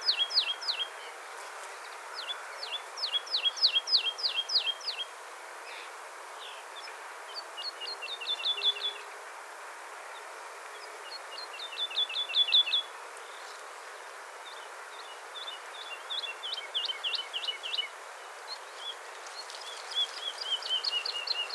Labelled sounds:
Woodlark (Lullula arborea)
- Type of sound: song